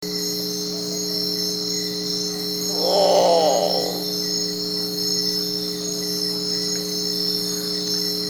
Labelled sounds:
Great Potoo (Nyctibius grandis)
- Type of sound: song
- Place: RPPN Estação Veracel, Porto Seguro, Bahia, Brazil
- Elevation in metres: 90
- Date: 2018-04-06 20:00
- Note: FCF2448 - Fonoteca Casa da Floresta